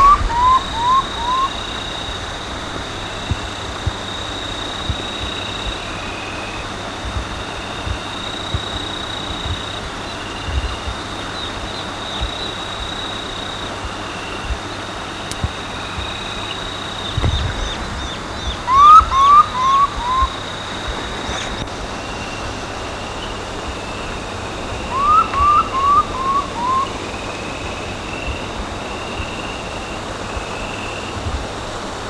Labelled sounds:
Rufous-bellied Nighthawk (Lurocalis rufiventris)
- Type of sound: call